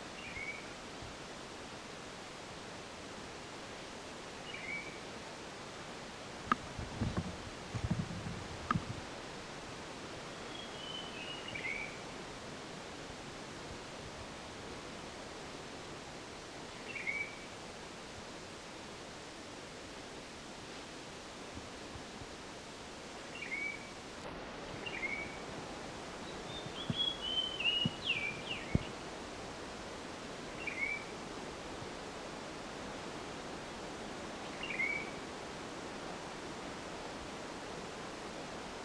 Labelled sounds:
White-bellied Wren (Uropsila leucogastra)
- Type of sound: song